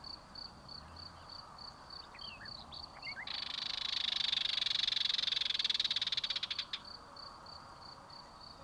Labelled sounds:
Barred Warbler (Curruca nisoria)
- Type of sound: alarm call
- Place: Gemeinde Ebenfurth (near Sollenau), Wiener Neustadt-Land, Niederösterreich, Austria
- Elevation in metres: 260
- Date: 2022-05-18 19:30